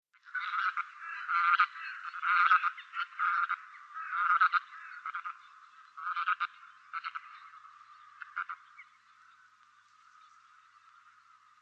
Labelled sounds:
Tundra Bean Goose (Anser serrirostris)
- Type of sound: call
- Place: De Biesbosch, Noord-Brabant, Netherlands
- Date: 2008-02-08 09:45
- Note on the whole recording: Calls while on the ground, later taking off